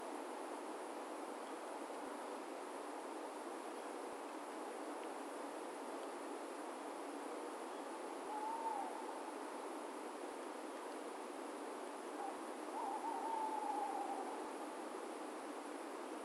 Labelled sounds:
Tawny Owl (Strix aluco)
- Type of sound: call, song
- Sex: male
- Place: Siebentischwald, Augsburg, Bavarian Swabia, Bavaria, Germany
- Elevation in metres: 500
- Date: 2014-09-04 21:00
- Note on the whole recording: in mixed forest - sound was trapped >> This is "PART 2" of 2 from this bird (part 1 = XC195259) -- hear at >> 2:22-4:40